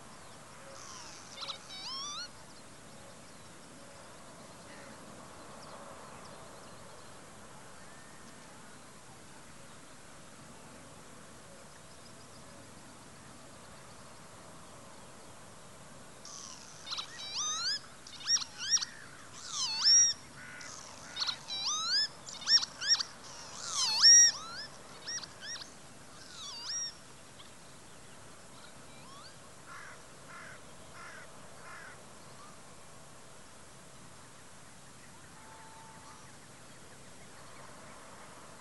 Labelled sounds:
Northern Lapwing (Vanellus vanellus)
- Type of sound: nocturnal flight call